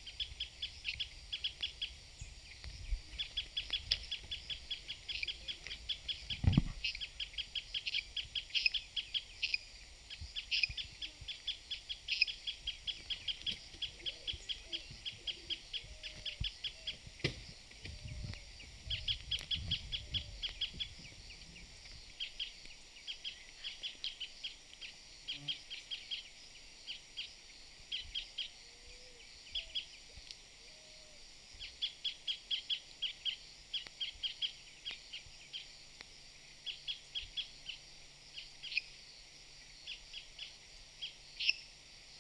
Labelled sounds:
Rusty-backed Antwren (Formicivora rufa)
- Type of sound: song